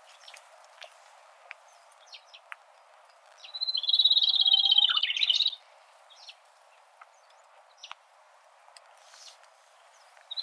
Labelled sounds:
Rufous-tailed Robin (Larvivora sibilans)
- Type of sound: song